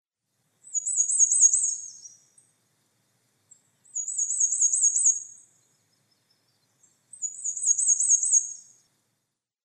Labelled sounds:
Cape May Warbler (Setophaga tigrina)
- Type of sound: song
- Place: Algonquin Provincial Park, Ontario, Canada
- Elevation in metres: 50
- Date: 2008-05-28